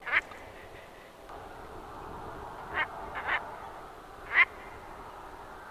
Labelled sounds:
White-faced Ibis (Plegadis chihi)
- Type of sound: call
- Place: Salton Sea, CA, United States
- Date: 2007-02-14 17:15
- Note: ID certainty 100%. (Archiv. tape 500 side A track 107 seq. A)